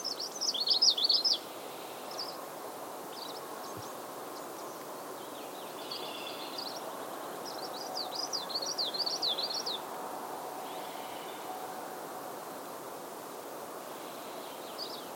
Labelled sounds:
Two-barred Warbler (Phylloscopus plumbeitarsus)
- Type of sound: song